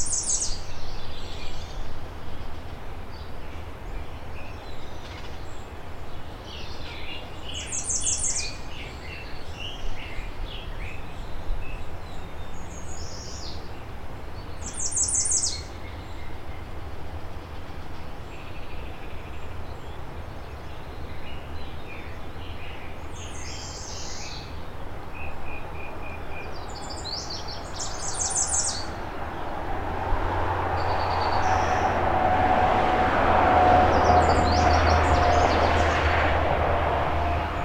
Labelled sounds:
American Redstart (Setophaga ruticilla)
- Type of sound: song